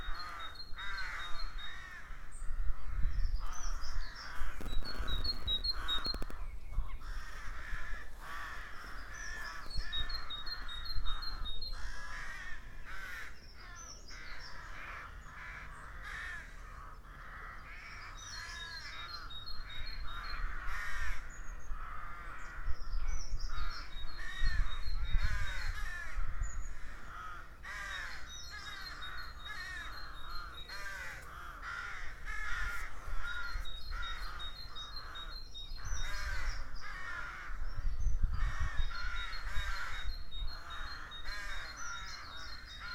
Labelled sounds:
Rook (Corvus frugilegus)
- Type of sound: call